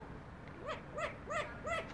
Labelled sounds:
Long-eared Owl (Asio otus)
- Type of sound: alarm call
- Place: Weserkiez, Neukölln/Berlin, Germany
- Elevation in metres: 40
- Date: 2021-05-12 20:20